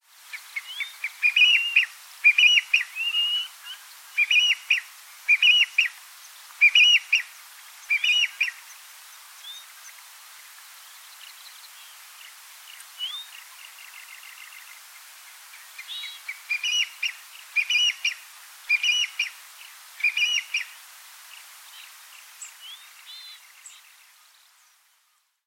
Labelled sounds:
Red-winged Francolin (Scleroptila levaillantii)
- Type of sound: song
- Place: Shaw Park, Bathurst District, Eastern Cape, South Africa
- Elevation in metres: 70
- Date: 2017-12-11 07:58
- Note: Calling from damp deprsiion in grassland. Interval between sequences shortened